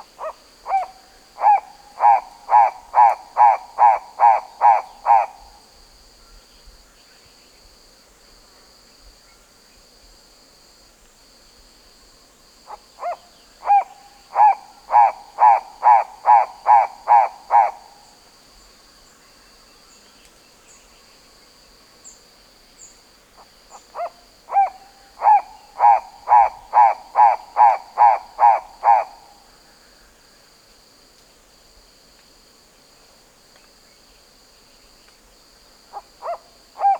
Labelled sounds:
Fischer's Turaco (Tauraco fischeri)
- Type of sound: song